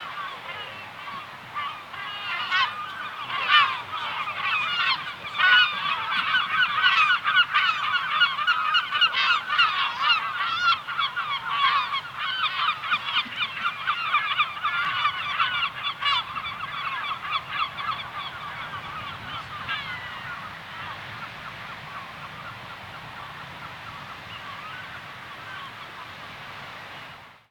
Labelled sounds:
Kelp Gull (Larus dominicanus)
- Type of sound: call, flight call
- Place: Pirate's Bay, Tasmania, Australia
- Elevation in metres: 0
- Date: 2017-08-19 18:00
- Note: Flocks of flying Gull calling after sunset